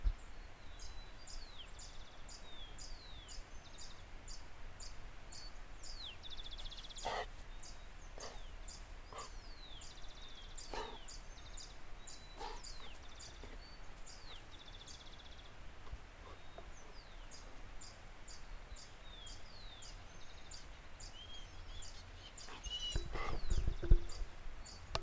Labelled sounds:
Sparkling Violetear (Colibri coruscans)
- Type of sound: song
- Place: Reserva Guaquira, Vereda Pueblo Nuevo, Ubaque, Cundinamarca, Colombia
- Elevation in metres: 2700
- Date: 2016-09-25 17:30
- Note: One individual was heard at forest edge near a large tract of andean montane forest. Recording distance was 8 meters